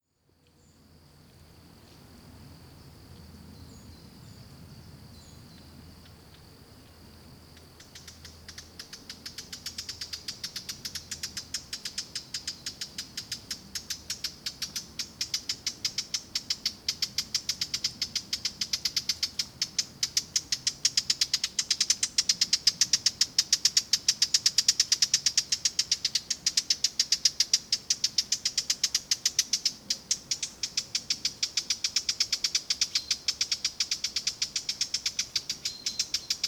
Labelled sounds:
Eurasian Blackcap (Sylvia atricapilla)
- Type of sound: alarm call
- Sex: male
- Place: Naturpark Stromberg-Heuchelberg, Baden-Württemberg, Germany
- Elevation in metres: 300
- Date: 2017-07-17 15:19
- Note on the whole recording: Intense alarm, triggered by my recorder (placed at the edge of the street in deciduous forest; probably too close to fledgling). High-pass filter 400 Hz 6 dB